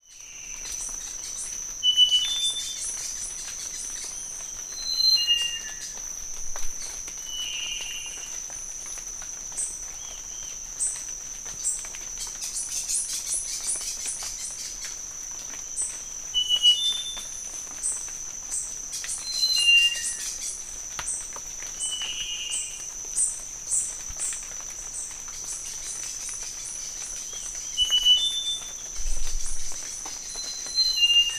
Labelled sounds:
Varied Solitaire (Myadestes coloratus)
- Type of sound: song
- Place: Cerro Pirre -- S of summit camp, Panama
- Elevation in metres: 1100
- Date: 2022-08-25 13:08